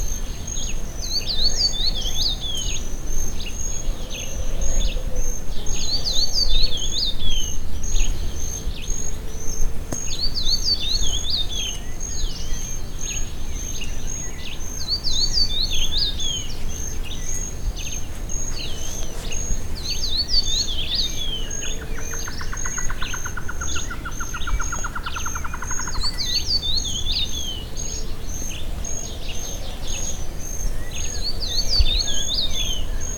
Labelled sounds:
Grey-throated Chat (Granatellus sallaei)
- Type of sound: song
- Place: Near Lamanai Outpost, Orange Walk District, Belize
- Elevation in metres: 10
- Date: 2023-07-17 06:30
- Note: Dawson Creek